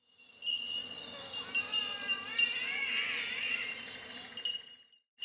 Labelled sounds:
Green Catbird (Ailuroedus crassirostris)
- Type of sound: call
- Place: Watagan National Park (near Laguna), New South Wales, Australia
- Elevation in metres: 380
- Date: 2013-07-10 09:00